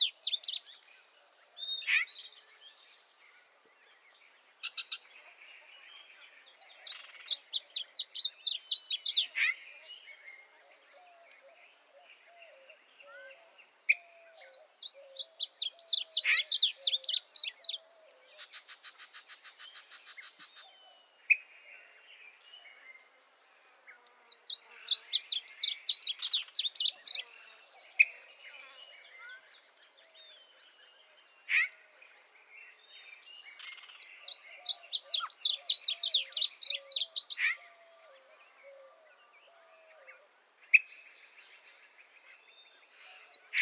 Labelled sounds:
Varied Bunting (Passerina versicolor)
- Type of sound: song